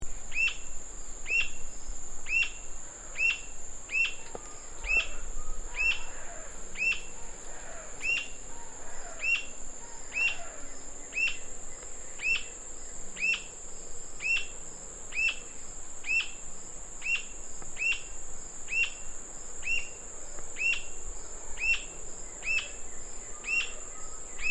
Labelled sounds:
Bluish-fronted Jacamar (Galbula cyanescens)
- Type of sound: call
- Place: Manu Learning Center, Madre de Dios, Peru
- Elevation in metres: 500
- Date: 2011-06-22 10:04
- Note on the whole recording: Incessant calling in this extended cut, from a bird perched on a snag